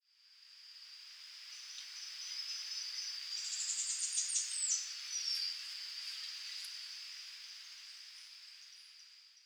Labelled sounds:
Pacific Tuftedcheek (Pseudocolaptes johnsoni)
- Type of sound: song
- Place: Reserva Natural río Ñambí, Vereda el Barro, Altaquer, Barbacoas, Nariño., Colombia
- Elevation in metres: 1350
- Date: 2014-01-26 18:00
- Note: Distance: 40 m to mic. ID accurancy: 75%. Habitat: Subcanopy of low montane rain forest. Code: NAMBI _1448. TASCAM DR 100 MKII with Sennheiser ME 66